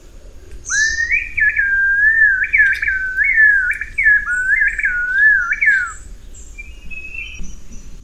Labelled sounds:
Grey-fronted Green Pigeon (Treron affinis)
- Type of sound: call
- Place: Khotigao, Uttara Kannada, Goa, India
- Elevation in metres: 110
- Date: 2009-03-09 10:00